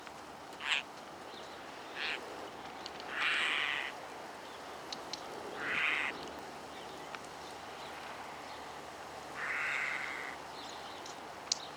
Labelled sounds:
Eurasian Hoopoe (Upupa epops)
- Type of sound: flight call
- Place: Arrondissement d'Arles (near Arles), Bouches-du-Rhone, Provence-Alpes-Côte d'Azur, France
- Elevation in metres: 0
- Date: 2023-04-10 08:30